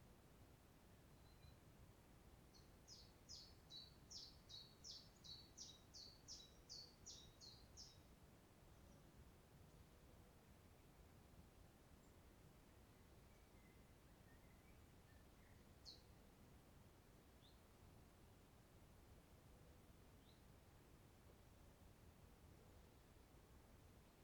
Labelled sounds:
Common Chiffchaff (Phylloscopus collybita)